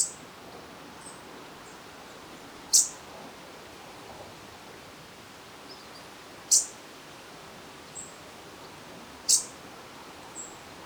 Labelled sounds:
European Robin (Erithacus rubecula)
- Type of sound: call